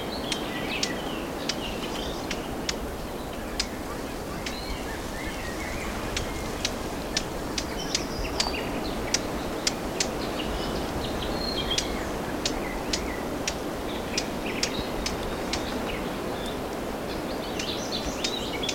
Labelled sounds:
Lesser Whitethroat (Curruca curruca)
- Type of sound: call